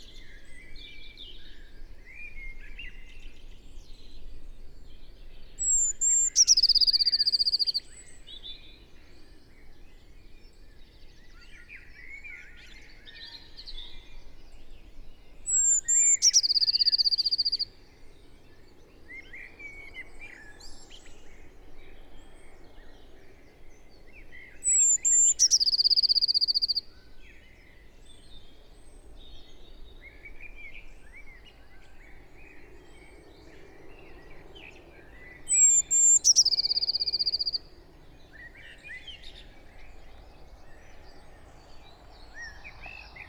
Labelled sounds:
Eurasian Blue Tit (Cyanistes caeruleus)
- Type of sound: song